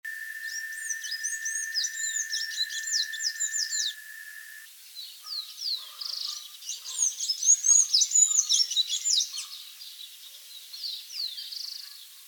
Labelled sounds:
Sayaca Tanager (Thraupis sayaca)
- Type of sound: song
- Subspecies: boliviana
- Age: adult
- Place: Apolo, Franz Tamayo, La Paz Department, Bolivia
- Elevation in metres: 1400
- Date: 2023-10-25 18:29
- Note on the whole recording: interval altered at 0:05, after which believed to be Sayaca, but can't exclude Palm, which was in the area; first song was seen to be Sayaca; vesper song